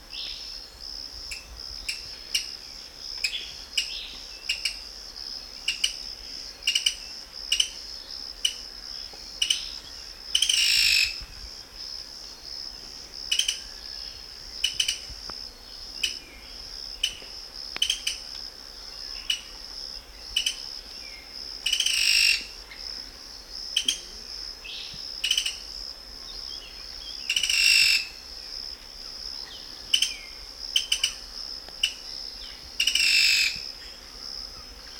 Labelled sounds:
Snethlage's Tody-Tyrant (Hemitriccus minor)
- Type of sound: call, song
- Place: Ass. San Luis, San Ignacio, José Miguel de Velasco, Santa Cruz Department, Bolivia
- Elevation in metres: 220
- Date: 2020-10-28 05:55